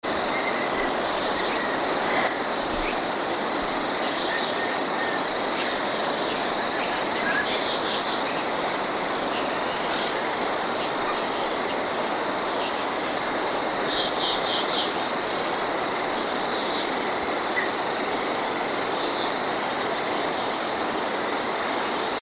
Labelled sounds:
Small Niltava (Niltava macgrigoriae)
- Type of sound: call
- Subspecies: signata
- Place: Tingtibi, Zhemgang, Bhutan
- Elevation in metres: 550
- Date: 2012-11-11 18:00
- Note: Just above camp in open wood and brush next to the road